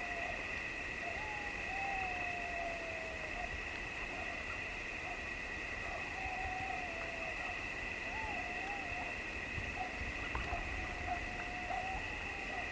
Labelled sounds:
Fea's Petrel (Pterodroma feae)